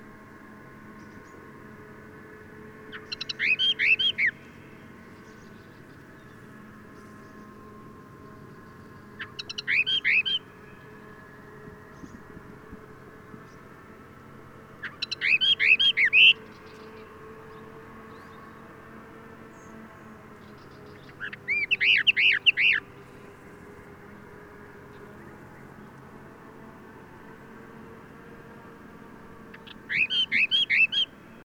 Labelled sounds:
Western Orphean Warbler (Curruca hortensis)
- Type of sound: song